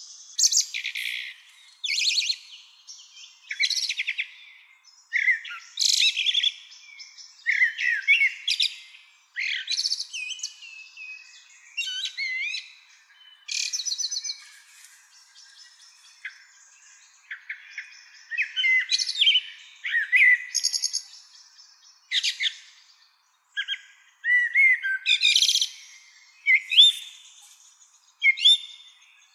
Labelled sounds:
Common Blackbird (Turdus merula)